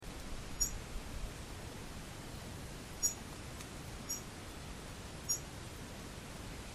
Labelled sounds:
Grey-throated Warbling Finch (Microspingus cabanisi)
- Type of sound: call
- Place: PARNA da Lagoa do Peixe, Tavares, Rio Grande do Sul, Brazil
- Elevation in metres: 0
- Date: 2011-09-21 08:00